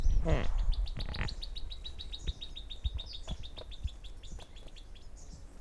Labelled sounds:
White-throated Tyrannulet (Mecocerculus leucophrys)
- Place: Villamaría, Caldas, Colombia
- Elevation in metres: 2800
- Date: 2021-02-17 07:30